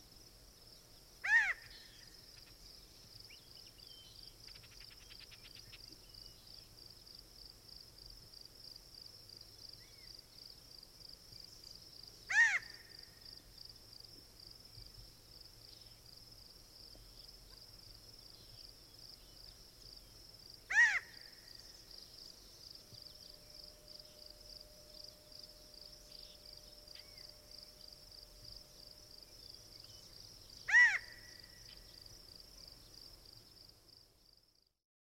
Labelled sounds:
California Quail (Callipepla californica)
- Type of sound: call
- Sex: male
- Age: adult
- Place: Okanagan-Similkameen C (near Cawston), Okanagan-Similkameen, British Columbia, Canada
- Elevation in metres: 400
- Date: 1982-06-12 08:00